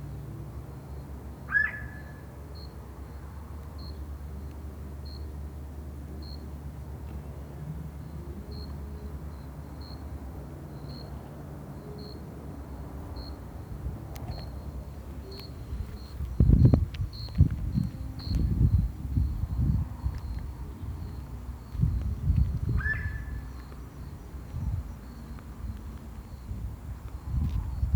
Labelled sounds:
Elegant Quail (Callipepla douglasii)
- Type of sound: call